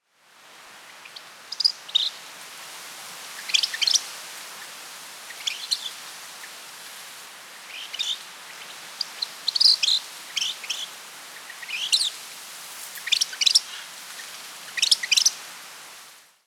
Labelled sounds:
White-breasted Robin (Quoyornis georgianus)
- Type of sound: call
- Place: Cheynes Beach Caravan Park, Western Australia, Australia
- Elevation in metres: 30
- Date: 2017-07-26 07:30